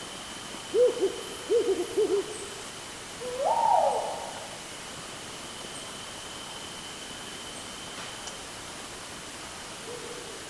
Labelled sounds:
African Wood Owl (Strix woodfordii)
- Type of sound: call
- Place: Dibililo camp, Mafwemiro forest, Mpwapwa, Dodoma Region, Tanzania
- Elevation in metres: 1972
- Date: 2019-06-02 22:09